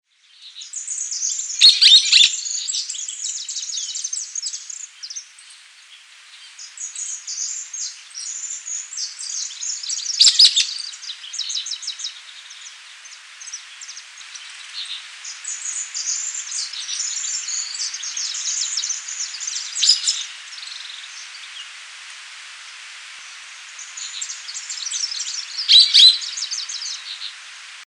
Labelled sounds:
Scimitar-billed Woodcreeper (Drymornis bridgesii)
- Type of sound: song
- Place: El Relincho, Ecilda Paulier, San Jose, Uruguay
- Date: 2004-01-21